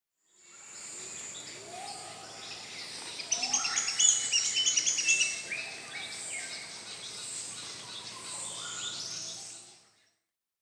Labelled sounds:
Dusky Myzomela (Myzomela obscura)
- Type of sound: song
- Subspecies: harterti
- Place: Julatten, Mareeba Shire, Queensland, Australia
- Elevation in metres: 440
- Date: 2020-01-15 09:30